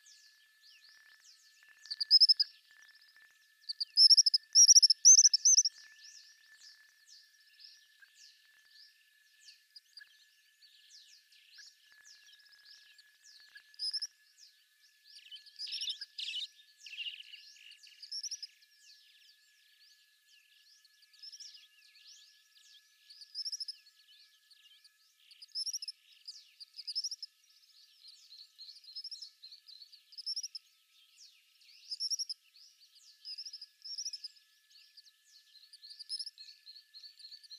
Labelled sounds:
Tropical Kingbird (Tyrannus melancholicus)
- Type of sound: dawn song